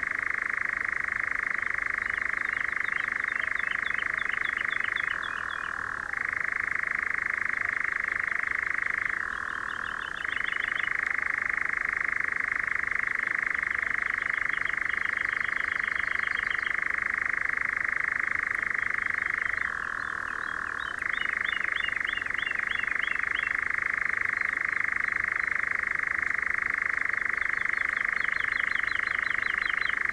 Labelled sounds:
European Nightjar (Caprimulgus europaeus)
- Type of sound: song